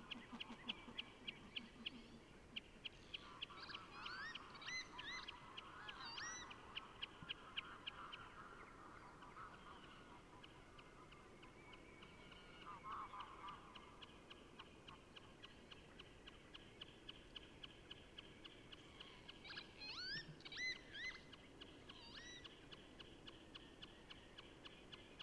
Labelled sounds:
Common Snipe (Gallinago gallinago)
- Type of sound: call